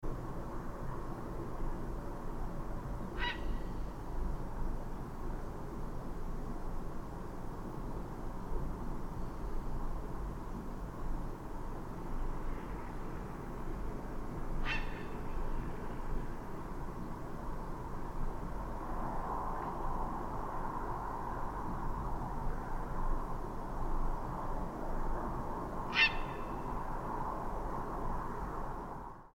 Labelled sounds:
Grey Heron (Ardea cinerea)
- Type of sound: nocturnal flight call
- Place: Pihlajamäki, Helsinki, Uusimaa, Finland
- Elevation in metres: 40
- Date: 2024-04-07 01:45